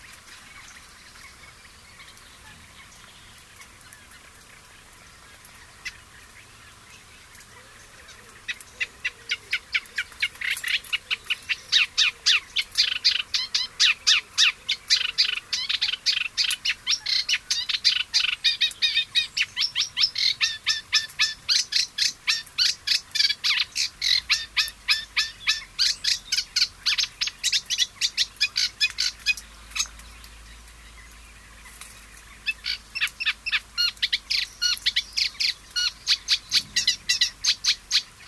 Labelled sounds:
Eurasian Reed Warbler (Acrocephalus scirpaceus)
- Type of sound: song